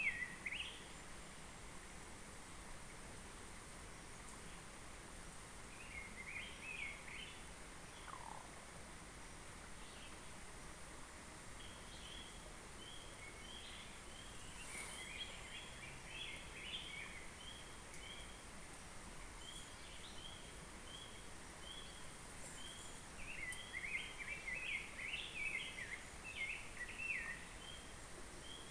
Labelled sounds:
Rose-breasted Grosbeak (Pheucticus ludovicianus)
- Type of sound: song